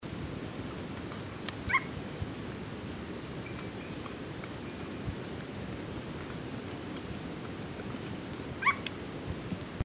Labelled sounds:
Blackish Tapaculo (Scytalopus latrans)
- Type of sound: call
- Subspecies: subcinereus
- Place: Azuay: Sural 8 km SW Molleturo, Ecuador
- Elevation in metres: 2650
- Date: 1991-03-05 06:15